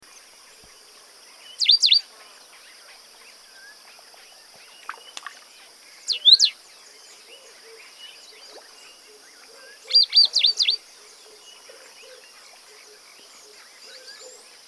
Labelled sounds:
African Pied Wagtail (Motacilla aguimp)
- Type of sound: call
- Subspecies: vidua
- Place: Mvuu, Liwonde, Malawi
- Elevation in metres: 480
- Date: 2015-12-07 05:59